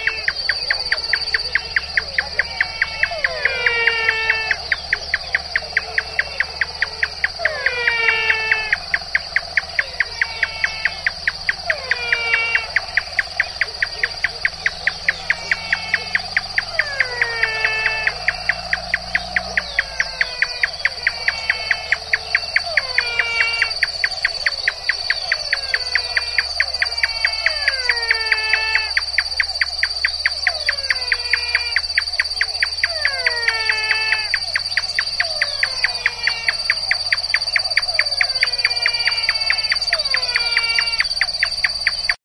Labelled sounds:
Marsh Tapaculo (Scytalopus iraiensis)
- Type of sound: song